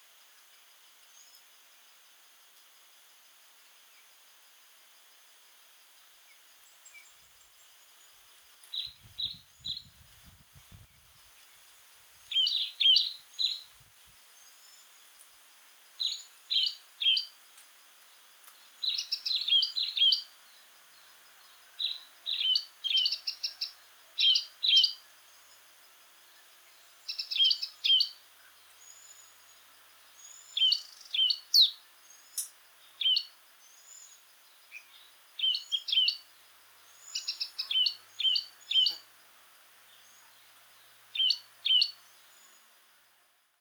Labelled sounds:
Hill Prinia (Prinia superciliaris)
- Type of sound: song